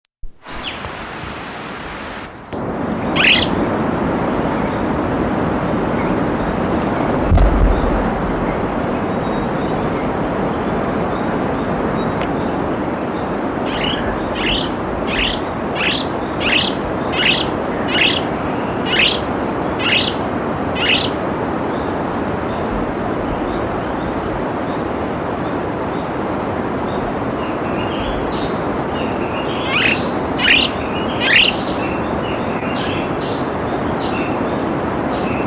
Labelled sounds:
Slaty Gnateater (Conopophaga ardesiaca)
- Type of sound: call
- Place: Manu Road below San Pedro, Peru
- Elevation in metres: 1400
- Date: 2003-11-08
- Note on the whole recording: series of calls